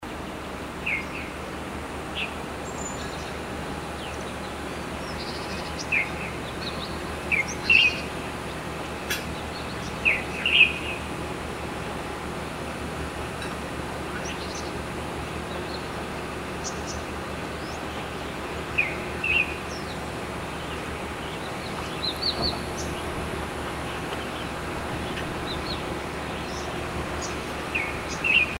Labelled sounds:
Light-vented Bulbul (Pycnonotus sinensis)
- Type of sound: call
- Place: Titop Island, Cat Hai District, Hai Phong, Vietnam
- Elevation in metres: 10
- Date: 2013-04-28 06:00